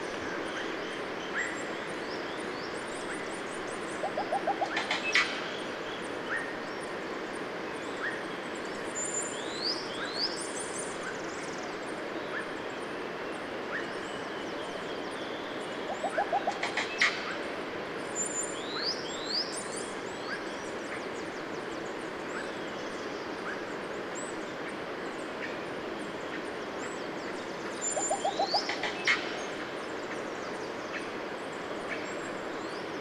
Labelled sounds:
Dusky-green Oropendola (Psarocolius atrovirens)
- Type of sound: song
- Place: Camino Shueller, Yulitunqui, Pozuzo, Pasco, Peru
- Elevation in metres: 1000
- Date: 2010-08-24 6:38